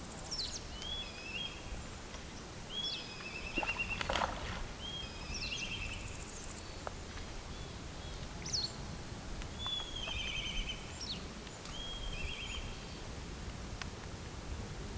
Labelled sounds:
Black Kite (Milvus migrans)